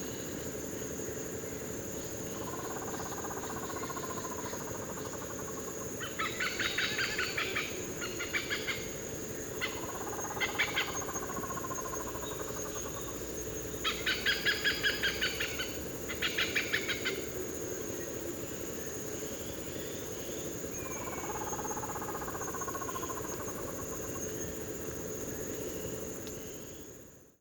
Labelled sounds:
Oriental Pied Hornbill (Anthracoceros albirostris)
- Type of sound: call